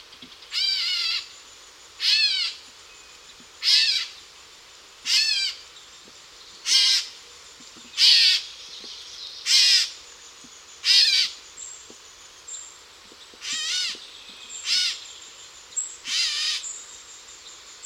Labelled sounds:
Grey Catbird (Dumetella carolinensis)
- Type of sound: call